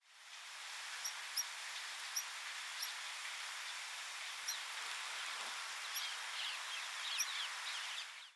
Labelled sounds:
Black Redstart (Phoenicurus ochruros)
- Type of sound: call
- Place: Genova, Città Metropolitana di Genova, Liguria, Italy
- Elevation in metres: 10
- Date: 2021-01-10 08:33